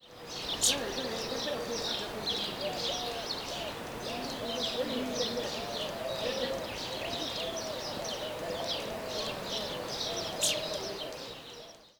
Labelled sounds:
Common Chaffinch (Fringilla coelebs)
- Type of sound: call
- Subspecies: spodiogenys
- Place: Mazzouna, Sidi Bou Zid, Tunisia
- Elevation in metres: 120
- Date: 2016-02-11 15:55